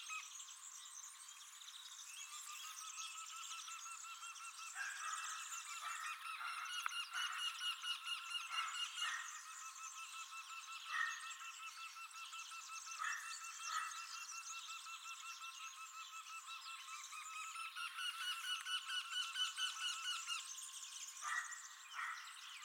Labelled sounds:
Eurasian Wryneck (Jynx torquilla)
- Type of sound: begging call